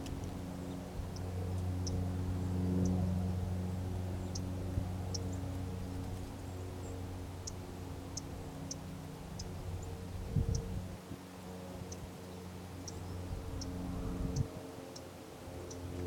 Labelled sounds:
MacGillivray's Warbler (Geothlypis tolmiei)
- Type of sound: call
- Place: Hollis, Hillsborough County, New Hampshire, United States
- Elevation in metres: 120
- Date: 2024-01-06 12:05
- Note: This was a continuing rarity at this location. Individual was calling from a scrub-shrub marsh and was briefly seen